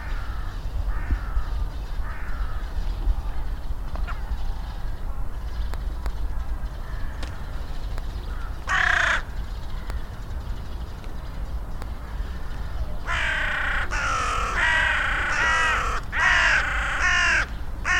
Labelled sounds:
Carrion Crow (Corvus corone)
- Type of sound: call